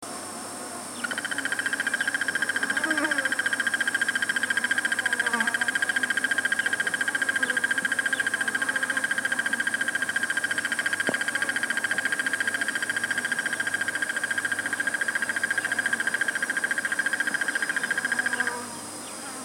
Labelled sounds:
Crested Barbet (Trachyphonus vaillantii)
- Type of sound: song
- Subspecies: vaillantii
- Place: Benfontijn Gamereserve, Lejweleputswa, Free State, South Africa
- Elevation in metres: 1200
- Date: 2013-01-06